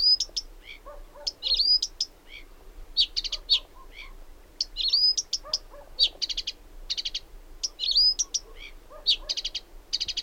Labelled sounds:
Blyth's Reed Warbler (Acrocephalus dumetorum)
- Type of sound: song